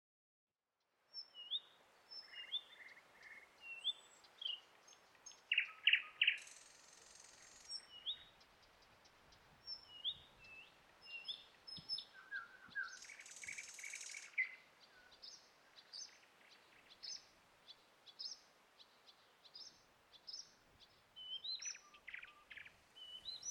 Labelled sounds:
Blyth's Reed Warbler (Acrocephalus dumetorum)
- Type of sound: song
- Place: Lilla Nyåker, Uppsala, Uppsala län, Sweden
- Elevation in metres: 10
- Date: 2022-06-12 22:40